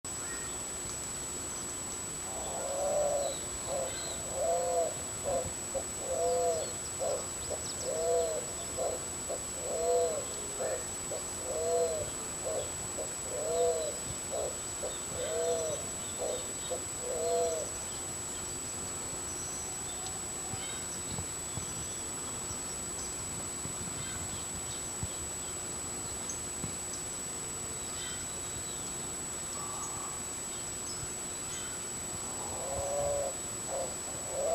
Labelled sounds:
Spot-winged Pigeon (Patagioenas maculosa)
- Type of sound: song
- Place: Hidráulica - Capão do Leão, Rio Grande do Sul, Brazil
- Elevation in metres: 30
- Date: 2007-06-17 12:15